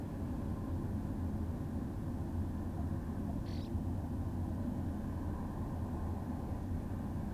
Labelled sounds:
Ring Ouzel (Turdus torquatus)
- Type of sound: nocturnal flight call
- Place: Martinengo, Provincia di Bergamo, Lombardia, Italy
- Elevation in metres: 150
- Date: 2022-10-04 01:30